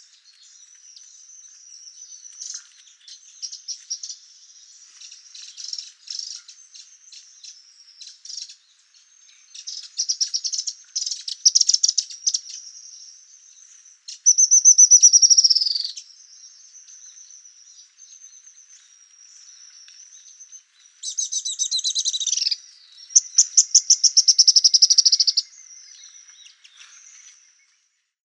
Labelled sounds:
Yellow-throated Fulvetta (Schoeniparus cinereus)